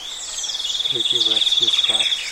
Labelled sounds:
White-breasted Babbler (Stachyris grammiceps)
- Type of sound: song
- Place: Gunung Halimun NP, West Java, Indonesia
- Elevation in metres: 1300
- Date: 2014-09-29 09:30